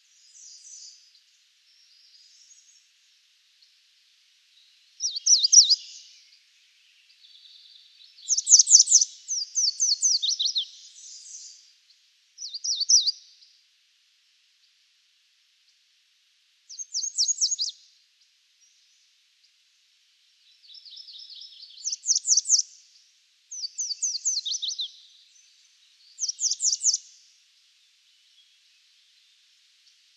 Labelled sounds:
American Redstart (Setophaga ruticilla)
- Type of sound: song